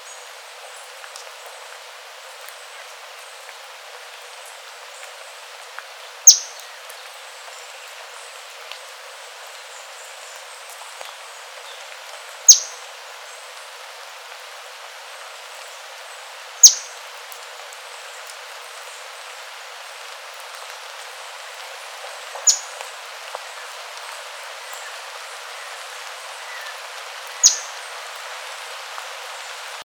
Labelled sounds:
Flavescent Flycatcher (Myiophobus flavicans)
- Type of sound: call